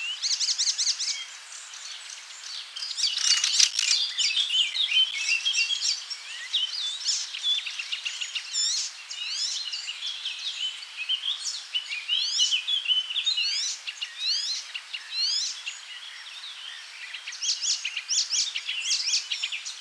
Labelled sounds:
Icterine Warbler (Hippolais icterina)